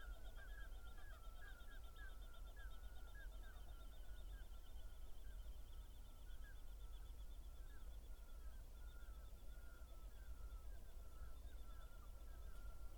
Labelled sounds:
Common Scoter (Melanitta nigra)